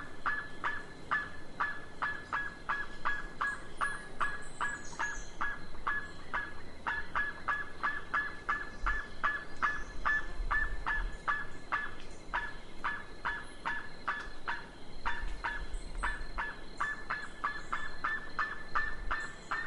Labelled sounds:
Cauca Guan (Penelope perspicax)
- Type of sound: call